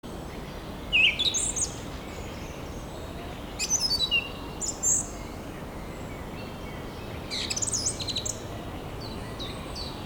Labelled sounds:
Song Thrush (Turdus philomelos)
- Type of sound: song
- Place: Cheboksary, gorod Cheboksary, Республика Чувашская - Чувашия, Russian Federation
- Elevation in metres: 190
- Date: 2016-04-15 08:30